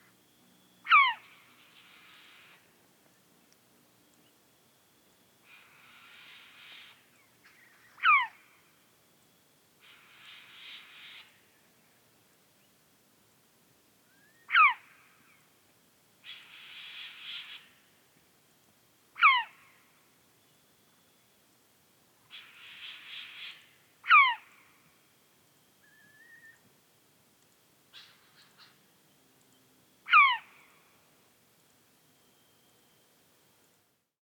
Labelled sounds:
Australian Owlet-nightjar (Aegotheles cristatus)
- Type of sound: call